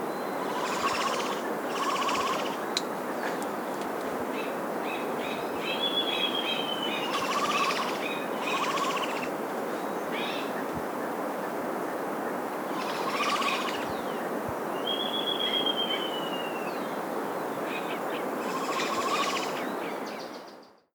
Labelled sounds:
Northern Mountain Cacique (Cacicus leucoramphus)
- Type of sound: wing sound
- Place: El Silencio-El Rancho, Cañón del Combeima, Ibagué, Tolima, Colombia
- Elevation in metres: 3000
- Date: 2020-07-19 08:00